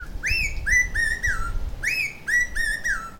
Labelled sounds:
Spotted Laughingthrush (Ianthocincla ocellata)
- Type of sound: call
- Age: adult
- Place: Near Hanuman Temple, Thamri Kund Trail starting point, Munsyari, India
- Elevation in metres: 2700
- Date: 2020-03-12 06:37